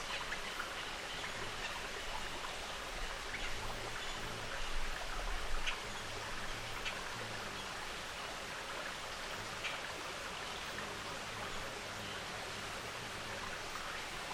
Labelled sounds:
Colombian Mountain Grackle (Macroagelaius subalaris)